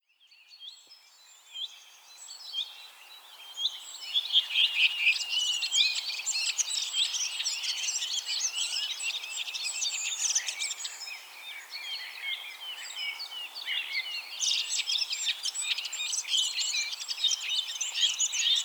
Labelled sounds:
Redwing (Turdus iliacus)
- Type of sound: subsong
- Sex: male
- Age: adult
- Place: Planken Wambuis, Wolfsbergen, Netherlands
- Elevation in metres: 30
- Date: 2021-04-13 07:28
- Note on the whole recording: at least 5-6 individuals in tall Birches (betula spec), al least two were singing